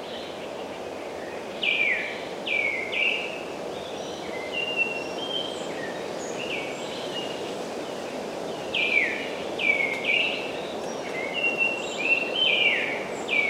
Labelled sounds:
African Emerald Cuckoo (Chrysococcyx cupreus)
- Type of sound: song